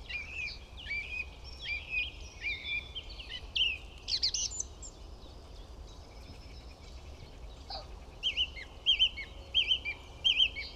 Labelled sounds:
Song Thrush (Turdus philomelos)
- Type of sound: song